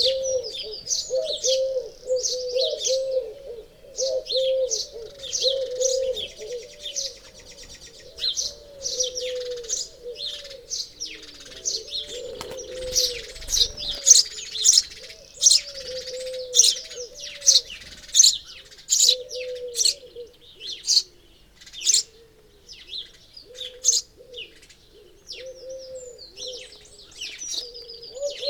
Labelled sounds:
Eurasian Tree Sparrow (Passer montanus)
- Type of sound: call